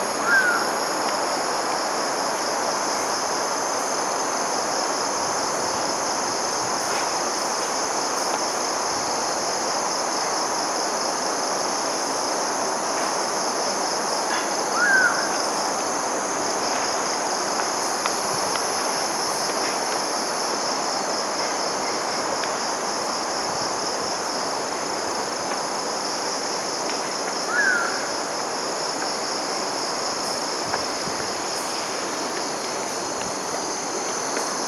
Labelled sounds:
Barred Eagle-Owl (Bubo sumatranus)
- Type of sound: Call
- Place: Singapore Quarry, Singapore
- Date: 2019-01-11 19:38